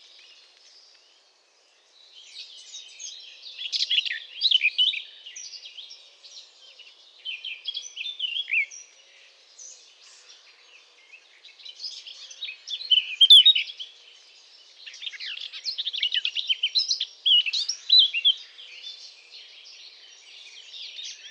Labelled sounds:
Eurasian Blackcap (Sylvia atricapilla)